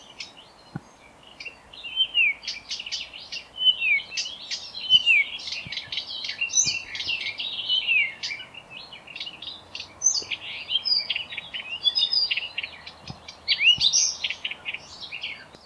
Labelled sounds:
Blyth's Reed Warbler (Acrocephalus dumetorum)
- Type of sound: song
- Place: Falu gruva, Sweden
- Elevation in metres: 140
- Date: 2020-06-06 15:00
- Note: HP 200 Hz 12dB/oct . Rainy day with showers. Raspberry bush rich herbal vegetation and Elderberry bushes